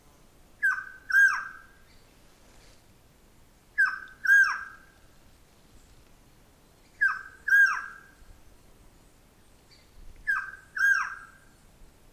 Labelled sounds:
Crested Quetzal (Pharomachrus antisianus)
- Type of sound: song
- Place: Yanayacu Biol. Stat., Cosanga, Provincia de Napo, Ecuador
- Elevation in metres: 2100
- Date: 2009-11-08 15:00